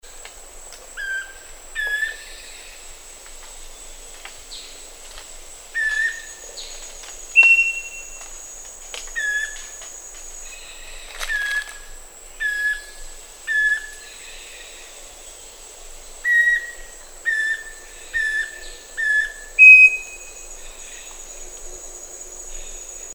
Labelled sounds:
Southern Nightingale-Wren (Microcerculus marginatus)
- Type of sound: canto
- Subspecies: marginatus
- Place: Mata do Polo - MD, Porto Velho-RO, Rondônia, Brazil
- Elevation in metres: 120
- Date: 2015-10-28 07:35